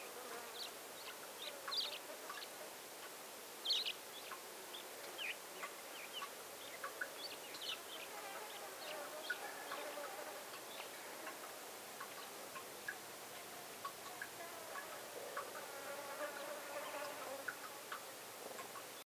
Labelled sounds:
Namaqua Sandgrouse (Pterocles namaqua)
- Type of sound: call